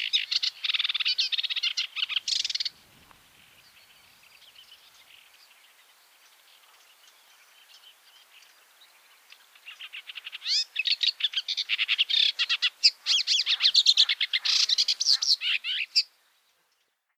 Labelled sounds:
Sykes's Warbler (Iduna rama)
- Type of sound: song